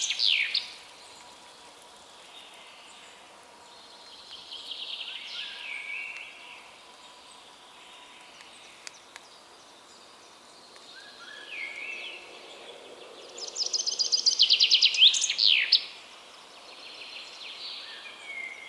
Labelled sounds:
Common Chaffinch (Fringilla coelebs)
- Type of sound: song